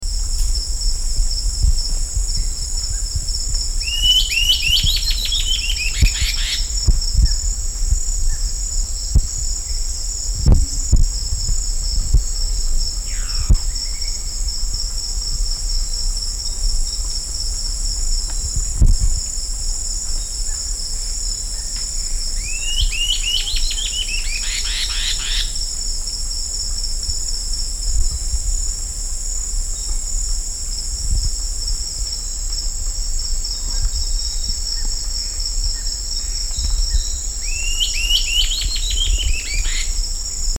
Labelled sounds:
White-cheeked Antbird (Gymnopithys leucaspis)
- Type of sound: song
- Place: Shiripuno Amazon Lodge, Huaorani reserve, border of Orellana and Pastaza, Ecuador
- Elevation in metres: 350
- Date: 2005-05-19 10:00